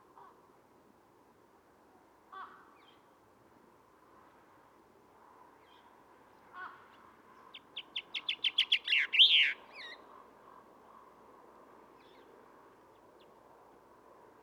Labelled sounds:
Tenerife Blue Chaffinch (Fringilla teydea)